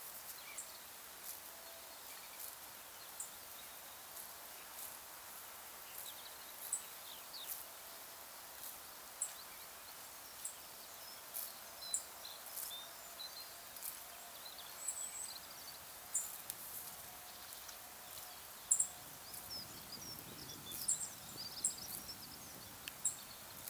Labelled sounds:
Song Thrush (Turdus philomelos)